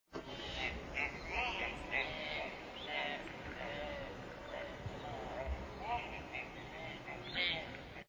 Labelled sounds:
Black-collared Hawk (Busarellus nigricollis)
- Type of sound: call
- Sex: female
- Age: juvenile
- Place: Along Río Guaycurú, Bermejo Department, Chaco Province, Argentina
- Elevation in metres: 60
- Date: 2000-08-21 07:30
- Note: Calls of an adult (sex unknown) and a juvenile perched on a dead tree near the river